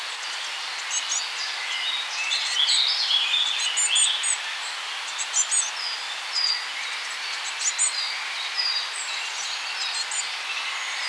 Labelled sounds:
Coal Tit (Periparus ater)
- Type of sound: begging call, call
- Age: adult, nestling
- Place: Gemeinde Schlins (near Schlins), Feldkirch, Vorarlberg, Austria
- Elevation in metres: 550
- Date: 2021-05-30 08:30
- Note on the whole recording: from unattended recording close to a nesting hole of a Coal Tit in a tree (Mirabellenbaum) in our garden, at forest edge